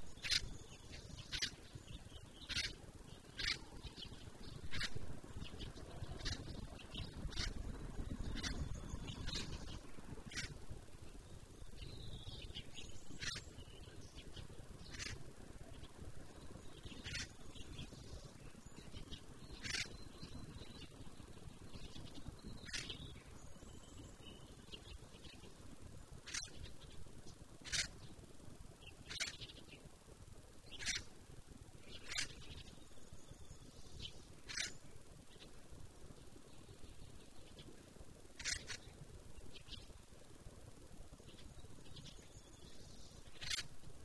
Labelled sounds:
Acorn Woodpecker (Melanerpes formicivorus)
- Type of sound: call